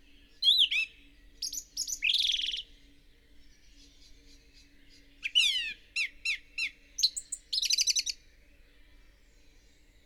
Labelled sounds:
Song Thrush (Turdus philomelos)
- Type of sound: song